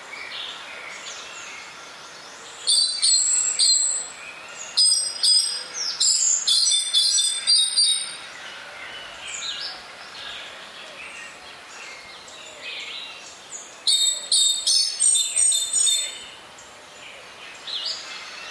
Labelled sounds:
Blacksmith Thrush (Turdus subalaris)
- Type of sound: song